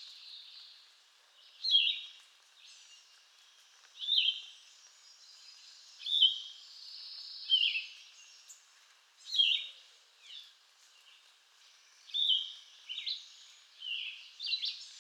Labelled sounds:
Yellow-throated Vireo (Vireo flavifrons)
- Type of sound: song